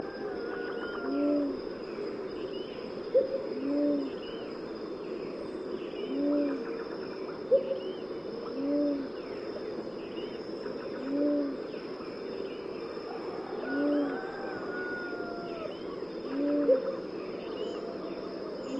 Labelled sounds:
Grey-headed Dove (Leptotila plumbeiceps)
- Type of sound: song
- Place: Hotel Tinamú Birding Nature Reserve, Colombia
- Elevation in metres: 1000
- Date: 2016-08-19 06:00